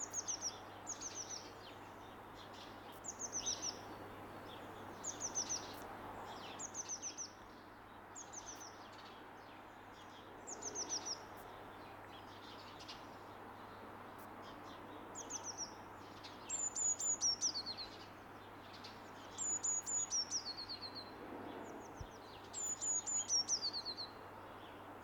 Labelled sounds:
Eurasian Blue Tit (Cyanistes caeruleus)